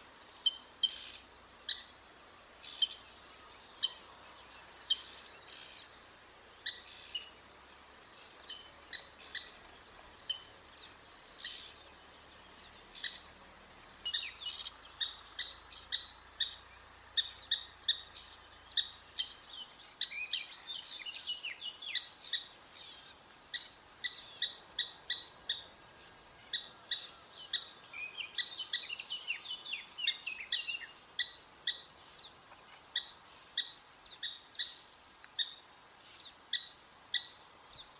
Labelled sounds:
Water Rail (Rallus aquaticus)
- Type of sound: alarm call